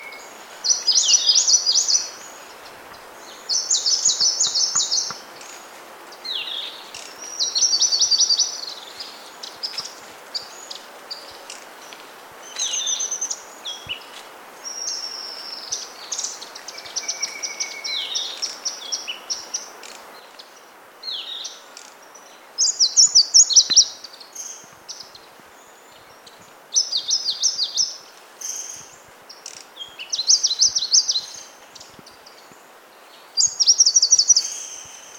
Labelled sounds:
Grey-cheeked Warbler (Phylloscopus poliogenys)
- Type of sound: song
- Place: Eagle Nest, Lama camp area, Arrunachal Pradesh, India
- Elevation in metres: 2250
- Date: 2017-03-01
- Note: One along the north slope below the camp